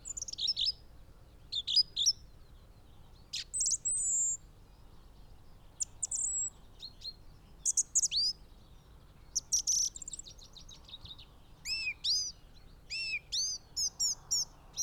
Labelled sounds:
Song Thrush (Turdus philomelos)
- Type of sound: song